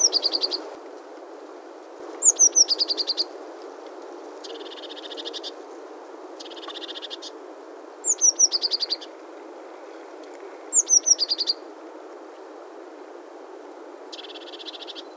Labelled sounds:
Azure Tit (Cyanistes cyanus)